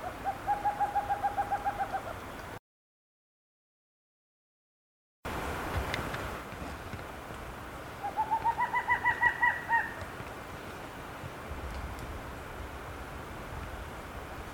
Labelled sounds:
Koepcke's Screech Owl (Megascops koepckeae)
- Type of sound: song